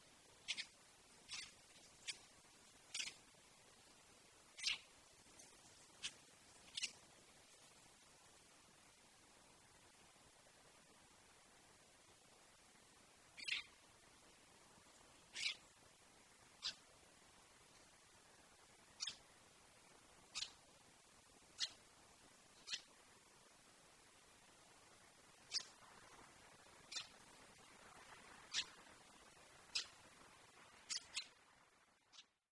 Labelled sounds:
Common Starling (Sturnus vulgaris)